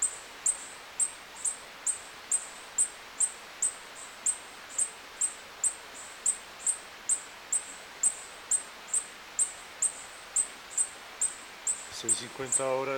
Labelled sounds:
Tawny-bellied Hermit (Phaethornis syrmatophorus)